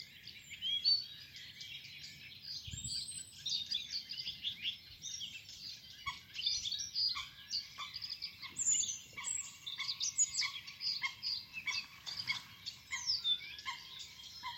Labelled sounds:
Blyth's Reed Warbler (Acrocephalus dumetorum)
- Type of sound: song